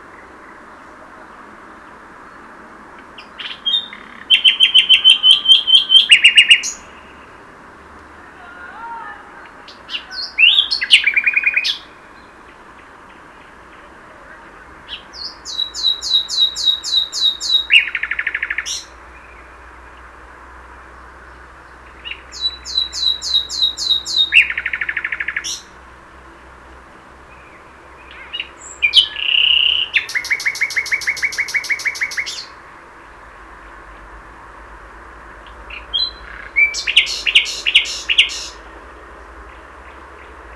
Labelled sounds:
Common Nightingale (Luscinia megarhynchos)
- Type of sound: song